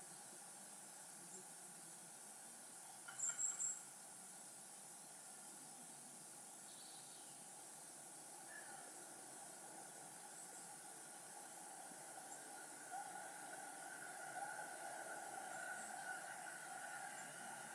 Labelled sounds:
Goldcrest (Regulus regulus)
- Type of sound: call